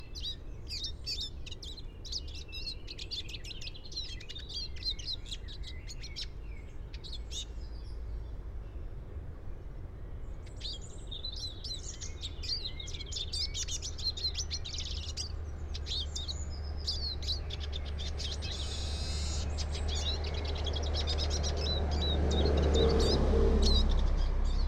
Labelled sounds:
Eurasian Siskin (Spinus spinus)
- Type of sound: call, imitation, song
- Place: Courtown, Wexford, County Wexford, Ireland
- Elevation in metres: 10
- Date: 2022-03-22 09:30
- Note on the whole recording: Mimicry of nuthatch, chaffinch, etc